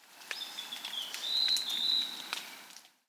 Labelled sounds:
Rose Robin (Petroica rosea)
- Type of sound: song
- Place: Royal National Park, New South Wales, Australia
- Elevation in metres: 100
- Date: 2011-12-24 08:00